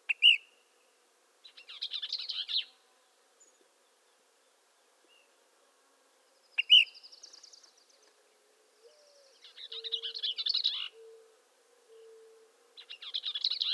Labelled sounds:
Ash-throated Flycatcher (Myiarchus cinerascens)
- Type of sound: call